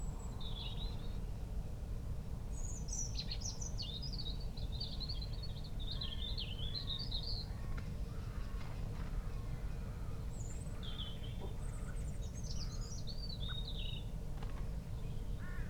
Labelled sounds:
European Robin (Erithacus rubecula)
- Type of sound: song
- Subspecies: melophilus
- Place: Ryedale District, (near Helperthorpe), North Yorkshire, England, United Kingdom
- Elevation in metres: 80
- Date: 2020-01-12 07:52